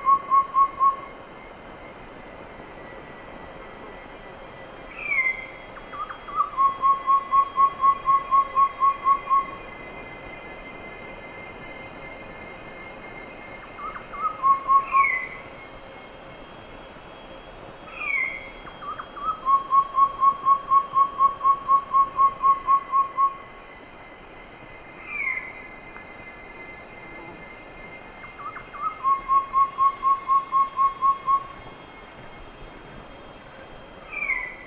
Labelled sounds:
Black-throated Babbler (Stachyris nigricollis)
- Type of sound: song